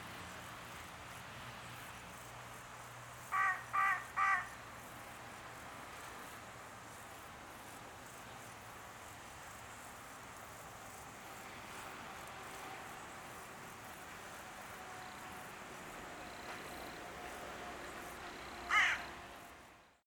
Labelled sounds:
Carrion Crow (Corvus corone)
- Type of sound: call